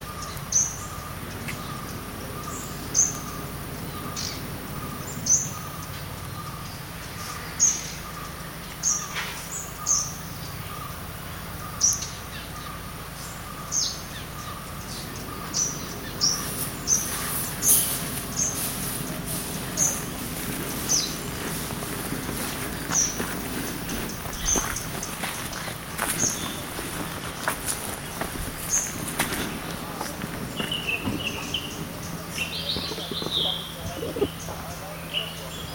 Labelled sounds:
Tytler's Leaf Warbler (Phylloscopus tytleri)
- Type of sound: call
- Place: Ernakulam, Kerala, India
- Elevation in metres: 40
- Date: 2016-11-18 11:20